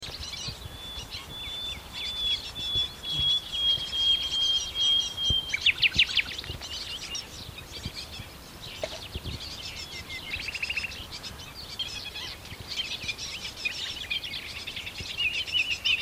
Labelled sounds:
Great Tit (Parus major)
- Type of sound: call
- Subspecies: major
- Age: juvenile
- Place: Le Teich, Gironde, Aquitaine, France
- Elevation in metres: 0
- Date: 2013-05-27 13:30
- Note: A clutch of young Great Tit was calling in the bushes along the track. Marshy vegetation in a delta. Only one bird seen but probably more around the nest-site